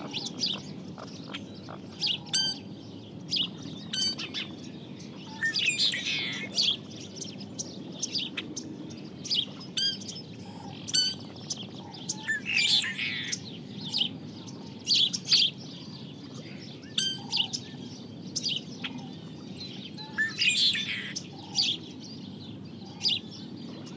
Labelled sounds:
Red-winged Blackbird (Agelaius phoeniceus)